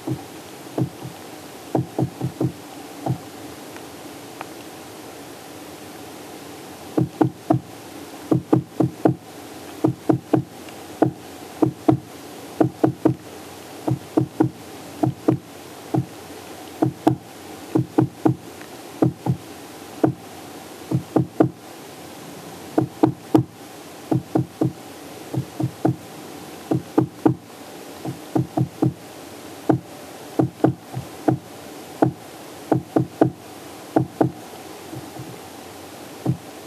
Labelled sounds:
Black Woodpecker (Dryocopus martius)
- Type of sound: drumming